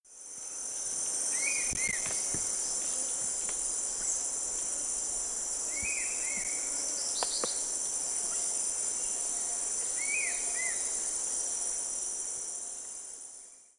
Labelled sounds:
Crested Serpent Eagle (Spilornis cheela)
- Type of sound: song?
- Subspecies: richmondi
- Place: Sarawak; Sri Aman Division, Batang Ai National Park, Lubang Baya field station, Malaysia
- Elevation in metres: 150
- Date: 2017-10-08 10:12